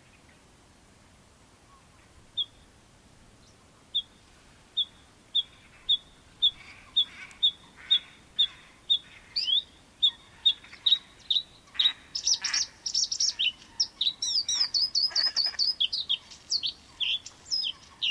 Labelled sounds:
Bluethroat (Luscinia svecica)
- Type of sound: song